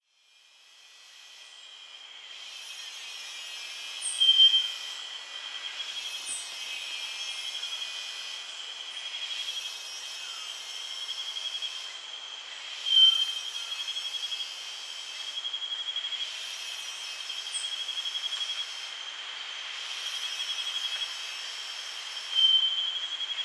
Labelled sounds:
Southern Nightingale-Wren (Microcerculus marginatus)
- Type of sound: song
- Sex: male
- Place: RN Bellavista, Victoria, Colombia
- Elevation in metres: 1000
- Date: 2022-07-03 10:46